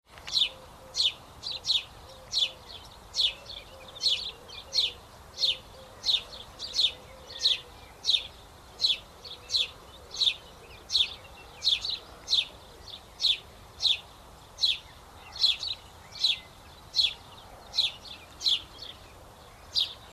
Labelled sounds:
House Sparrow (Passer domesticus)
- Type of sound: call
- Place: Handschuhsheimer Feld, (near Heidelberg), Baden-Württemberg, Germany
- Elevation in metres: 110
- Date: 2019-07-07 05:49